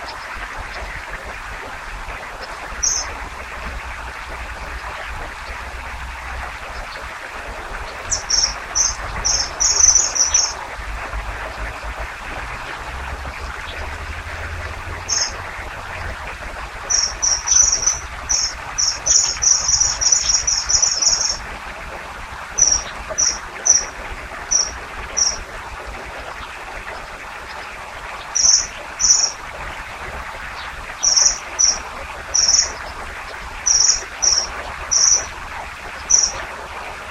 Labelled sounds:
Common Kingfisher (Alcedo atthis)
- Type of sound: call